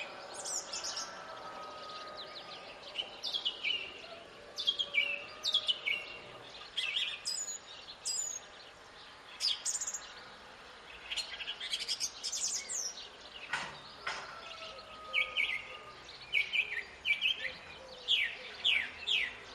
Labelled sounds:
Song Thrush (Turdus philomelos)
- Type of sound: song